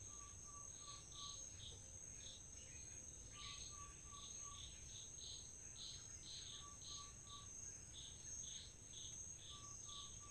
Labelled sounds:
African Pitta (Pitta angolensis)
- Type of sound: call